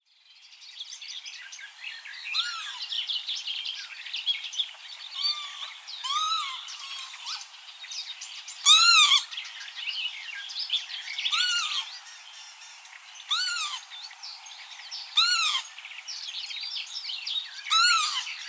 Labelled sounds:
Northern Lapwing (Vanellus vanellus)
- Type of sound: flight call
- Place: Sandemar, Sweden
- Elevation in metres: 10
- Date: 2020-06-02 05:00
- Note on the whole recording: Audiomoth Recording